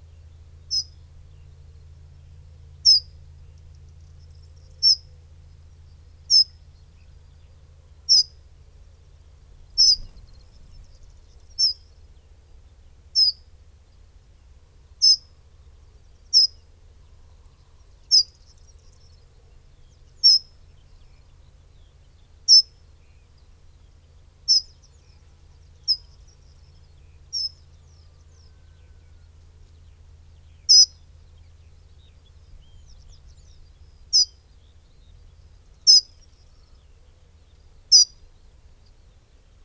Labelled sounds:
Dunnock (Prunella modularis)
- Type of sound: call